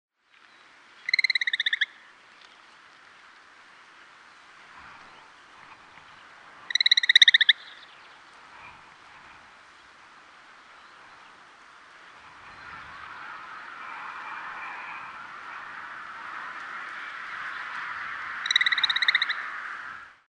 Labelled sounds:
Henderson's Ground Jay (Podoces hendersoni)
- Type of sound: call
- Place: Desert habitat around Chaka salt lake, Qinghai, China
- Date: 2019-07-09 16:30